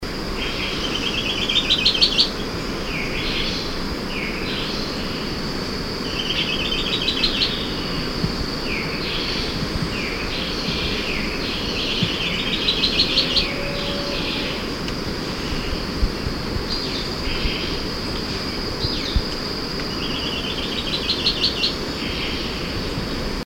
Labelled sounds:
Wedge-billed Woodcreeper (Glyphorynchus spirurus)
- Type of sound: song
- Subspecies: subrufescens
- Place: El Oro: Reserva Buenaventura 9 km WNW Piñas, Ecuador
- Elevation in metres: 900
- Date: 1991-04-15 06:35